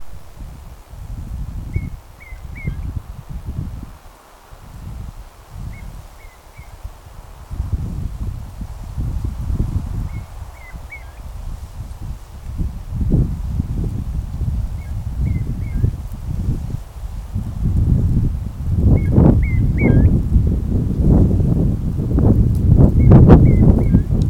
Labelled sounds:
Tawny Antpitta (Grallaria quitensis)
- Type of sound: song
- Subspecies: atuensis
- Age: adult
- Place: District of Leimebamba (near Chuquibamba), Chachapoyas Province, Amazonas, Peru
- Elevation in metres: 3600
- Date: 2022-07-01 15:00